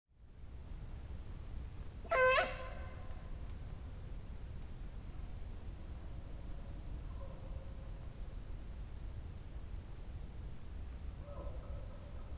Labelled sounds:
Great Horned Owl (Bubo virginianus)
- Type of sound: call, song
- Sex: male
- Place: Ellensburg, Kittitas County, Washington, United States
- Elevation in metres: 1600
- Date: 2017-09-15 18:50
- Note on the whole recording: An excerpt from a much longer soundscape recording. I was set up to record bugling Rocky Mountain Elk (Cervus canadensis nelsoni) on their daily migration between the mountains and lowlands. A Great Horned Owl decided to give me a very nice pair of single squawks and emphatic hoots on the left. A high-pitched bird flies by during the middle, emitting a few peeps. If anyone can ID that bird I'll be grateful. edit Thanks, user Karla Bloem for identifying this as a male Great Horned Owl. This is your area of expertise, Karla, so I'm going with it! end edit original text I believe this is a female, but if someone can clarify for me I'll be happy to re-label it as a male. end original text Habitat: arid shrub on the Eastern side of the Cascade Mountains, mostly sagebrush and scattered Ponderosa Pine with occasional stands of fir trees. Weather: 45° F, light (0-3 mph) wind in the canopy. No filtering, no modification